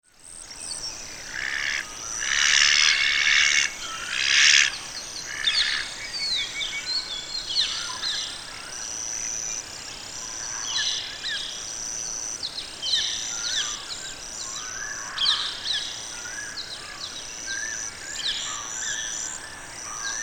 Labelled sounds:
Indian Spot-billed Duck (Anas poecilorhyncha)
- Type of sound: call
- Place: Wildlife Institute of India Campus--Nature Trail, Uttarakhand, India
- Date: 2019-04-12 8:06